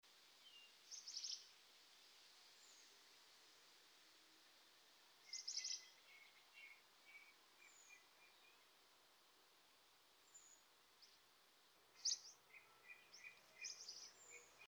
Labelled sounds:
Swinhoe's Minivet (Pericrocotus cantonensis)
- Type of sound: call
- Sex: male
- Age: adult
- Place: Haiwan Forest Park, Fengxian, Shanghai, China
- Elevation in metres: 0
- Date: 2023-05-21 07:44